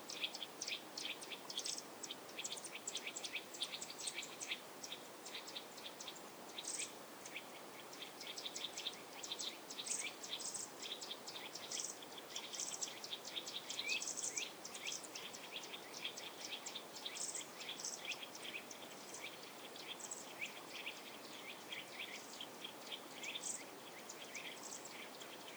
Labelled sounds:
Eurasian Nuthatch (Sitta europaea)
- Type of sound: call